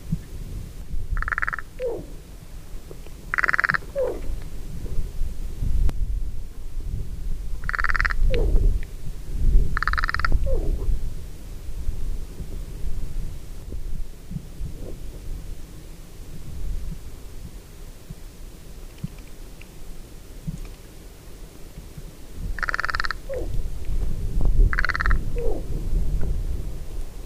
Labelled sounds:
Carrion Crow (Corvus corone)
- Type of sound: call